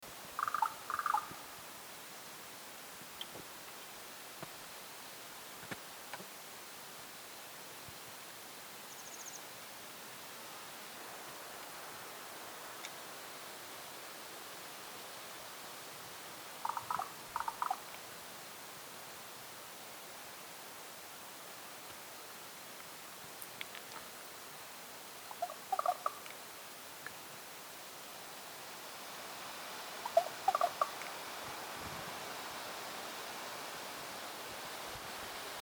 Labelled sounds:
Northern Raven (Corvus corax)
- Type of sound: call
- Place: Arizona (near Camp Verde), Yavapai County, Arizona, United States
- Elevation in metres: 1200
- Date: 2016-04-12 16:30
- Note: Ran a high pass filter, removed a fraction of the recording right after the first call note because I made a loud disturbance in the recording. I later found out that my camp was only about 50 meters from an active Raven nest. I don't think my presence disturbed the bird at all. I noticed behavior settled back to normal after they briefly checked me out. The bird in the recording was perched on a small tree high upslope above the nest tree when I made the recording. Nest tree is a sycamore in a stretch of riparian corridor surrounded by sonoran desert scrub